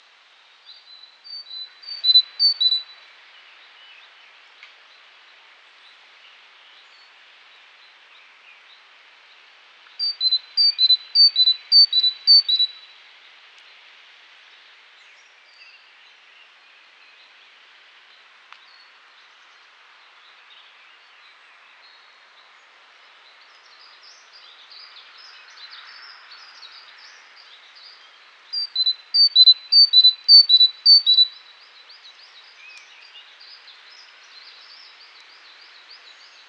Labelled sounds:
Great Tit (Parus major)
- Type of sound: song
- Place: Pen Tranch, Torfaen, Wales, United Kingdom
- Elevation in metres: 280
- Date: 2013-05-15 14:00
- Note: Please help Identifying this Bird. It's probably a subsong of something really obvious that i've missed. It was really loud and though I couldn't see it, as you can tell by the recording it was clear as day through the Mic. At first I thought a Marsh Tit but this place is known for Willow Tit's and also Coal Tits. It was on a Nature reserve that always amazes me with it's surprises. Place is known for both skylarks, Tree Pipits, Stonechats, Redstarts. It really is a gem of a place. Would appreciate the help